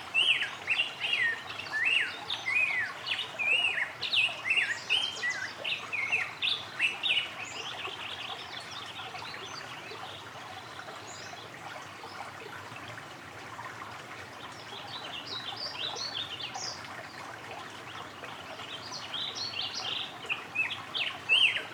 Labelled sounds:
Black-headed Grosbeak (Pheucticus melanocephalus)
- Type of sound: song